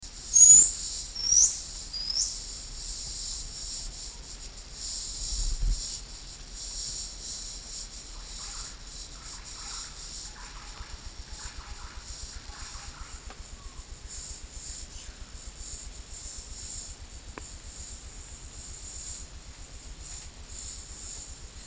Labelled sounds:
Hook-billed Hermit (Glaucis dohrnii)
- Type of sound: call
- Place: Bahia; Fazenda Veracruz Reserve, near Una, Brazil
- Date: 2004-02-04
- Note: Previously published on AVoCet as AV8050. Certainty: 100%. ID determined by: not specifically indicated; recordist normally sees birds recorded and indicates if any question; similar to knowns. GPS: estimate from Google Earth. could be song